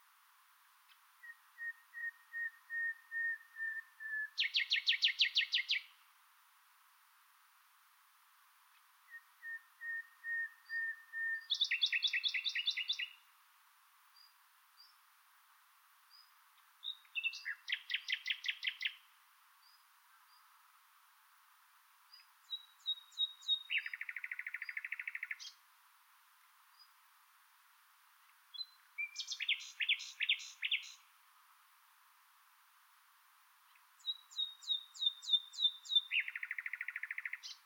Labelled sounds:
Common Nightingale (Luscinia megarhynchos)
- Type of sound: song